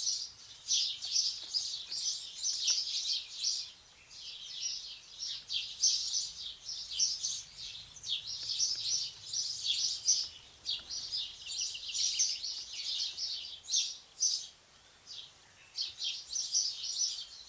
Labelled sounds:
House Sparrow (Passer domesticus)